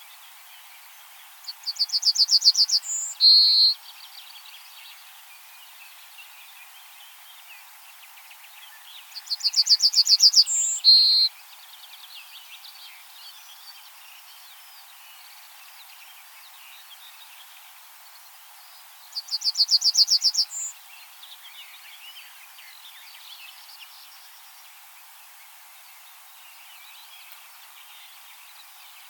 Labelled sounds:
Yellowhammer (Emberiza citrinella)